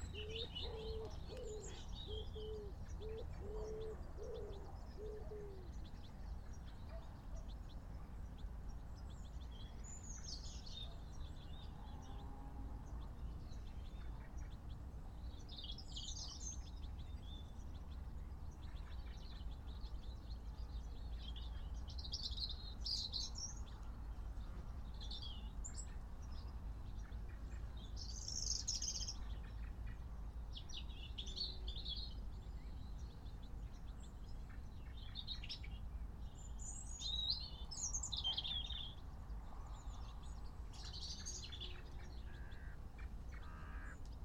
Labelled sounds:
European Robin (Erithacus rubecula)
- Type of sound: song